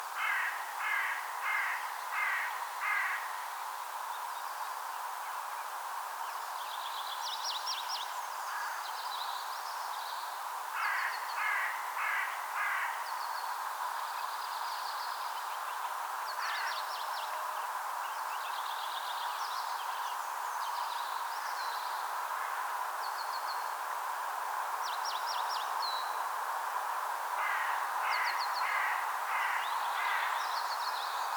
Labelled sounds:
Carrion Crow (Corvus corone)
- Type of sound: call
- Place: Baikal Ringing Station, Tankhoy, Irkutsk, Russian Federation
- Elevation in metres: 440
- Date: 2018-06-08 05:55